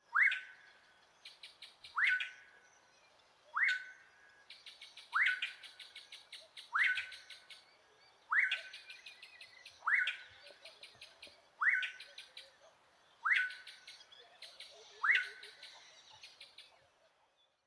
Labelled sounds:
Yellow-crowned Gonolek (Laniarius barbarus)
- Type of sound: song
- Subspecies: barbarus
- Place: Technopôle, Dakar, Senegal
- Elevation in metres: 0
- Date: 2016-06-11 08:00